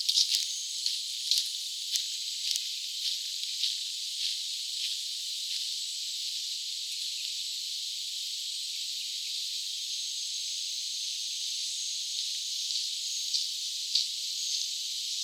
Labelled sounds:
Blue-eared Kingfisher (Alcedo meninting)